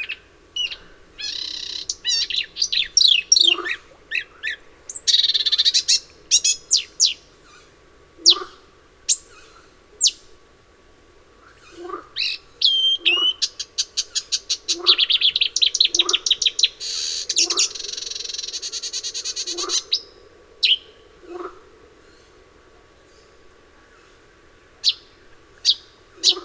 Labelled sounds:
Marsh Warbler (Acrocephalus palustris)
- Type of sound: song